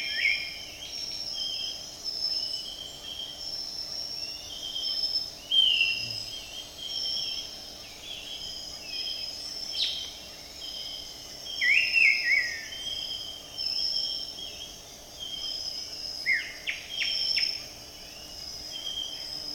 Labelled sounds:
Lawrence's Thrush (Turdus lawrencii)